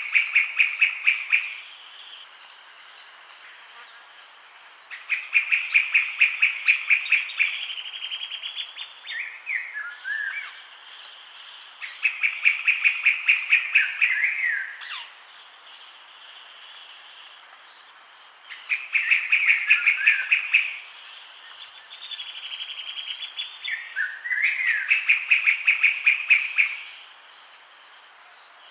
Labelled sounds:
White-collared Foliage-gleaner (Anabazenops fuscus)
- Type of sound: song